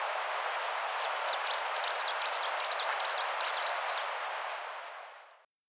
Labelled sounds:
Cinereous Conebill (Conirostrum cinereum)
- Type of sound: song
- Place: Provincia de Napo, Ecuador
- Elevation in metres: 3400
- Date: 2017-09-13 10:00